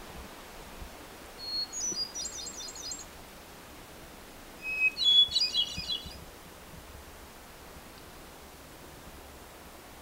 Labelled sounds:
Hermit Thrush (Catharus guttatus)
- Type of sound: song